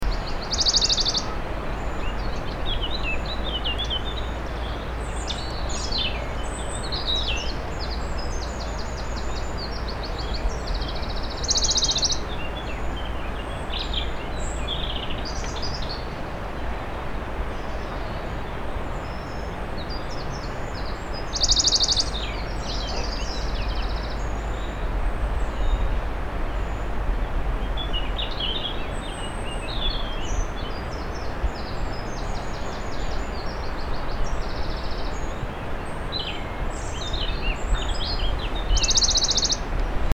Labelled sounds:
Western Bonelli's Warbler (Phylloscopus bonelli)
- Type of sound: song
- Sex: male
- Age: adult
- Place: Tournefeuille, Haute-Garonne, Occitanie, France
- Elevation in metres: 160
- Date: 2021-04-22 10:30